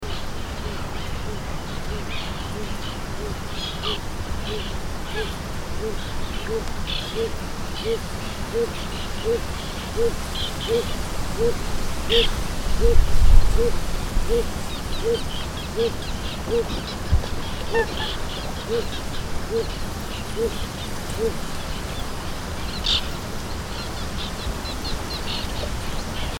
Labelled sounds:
Von Schrenck's Bittern (Ixobrychus eurhythmus)
- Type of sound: song
- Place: Fujin Hei Yupao National Wetlands Park, Heilongjiang, China
- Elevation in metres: 60
- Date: 2012-07-03 15:20